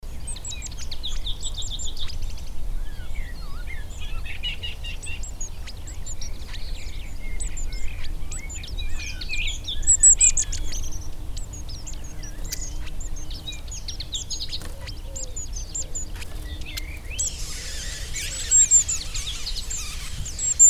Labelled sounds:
Long-tailed Tit (Aegithalos caudatus)
- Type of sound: begging call, call, flight call
- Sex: female, male
- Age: juvenile
- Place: Ryedale District (near Helperthorpe), North Yorkshire, England, United Kingdom
- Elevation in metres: 80
- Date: 2012-05-21 05:50
- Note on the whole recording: Long-tailed tit nest soundscape ... parabolic ... adult birds coming to and fro feeding nestlings ... very windy